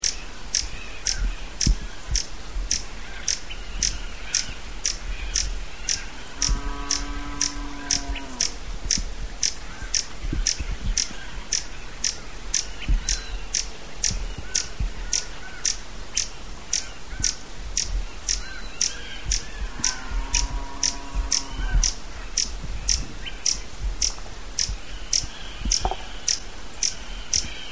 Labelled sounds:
Glittering-bellied Emerald (Chlorostilbon lucidus)
- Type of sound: Song?
- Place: San Juan del Potrero, Santa Cruz, Bolivia
- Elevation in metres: 1500
- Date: 1995-07-09 6:50